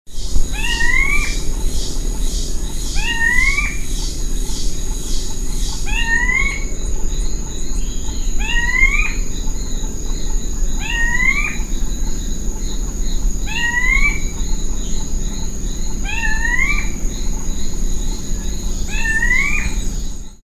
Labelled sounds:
Varzea Thrush (Turdus sanchezorum)
- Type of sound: call
- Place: near Rioja, San Martin, Peru
- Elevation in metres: 800
- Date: 2010-12-01 18:15
- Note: After playback. Motor, domestic chicken